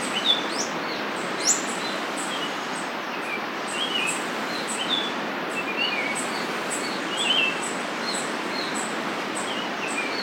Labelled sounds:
Buff-throated Saltator (Saltator maximus)
- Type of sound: song